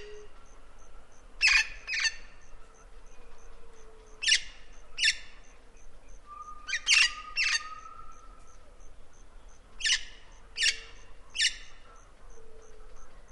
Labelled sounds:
Scaly-headed Parrot (Pionus maximiliani)
- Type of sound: call